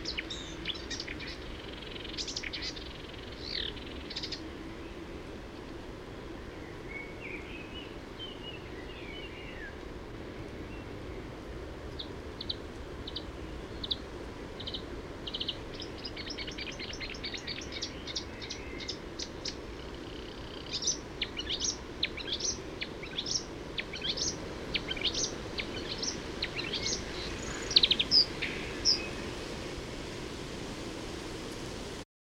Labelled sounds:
Marsh Warbler (Acrocephalus palustris)
- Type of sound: song